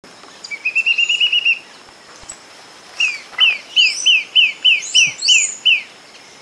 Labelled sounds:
Sibilant Sirystes (Sirystes sibilator)
- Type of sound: alarm call, song
- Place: Porto Franco, Maranhão Ecopousada Brasil, Brazil
- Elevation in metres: 280
- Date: 2018-07-11 7:37